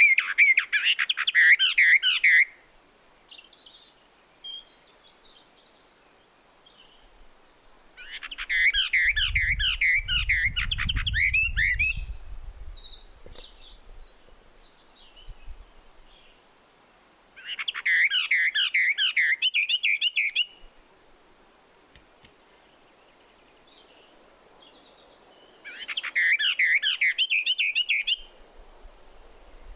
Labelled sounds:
Western Orphean Warbler (Curruca hortensis)
- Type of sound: song